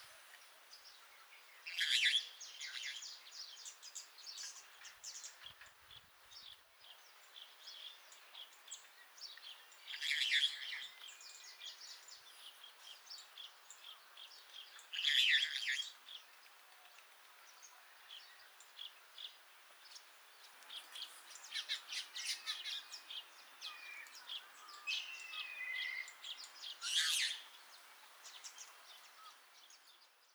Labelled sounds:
Long-tailed Glossy Starling (Lamprotornis caudatus)
- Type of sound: call